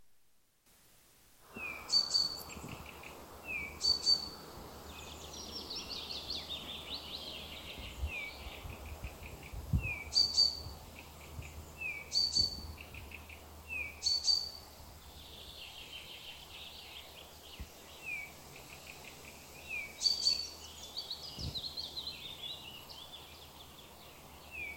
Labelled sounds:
Blyth's Reed Warbler (Acrocephalus dumetorum)
- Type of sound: song
- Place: Kavlås allé, Tidaholm Municipality, Västra Götalands län, Sweden
- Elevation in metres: 140
- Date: 2021-06-29 10:00